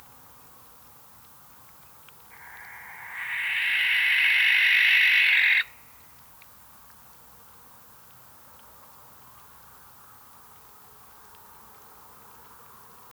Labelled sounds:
Western Barn Owl (Tyto alba)
- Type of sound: call
- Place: Hessay, York, England, United Kingdom
- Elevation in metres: 20
- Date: 2023-12-19 00:30
- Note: call, perched at roost. HPF 500Hz for traffic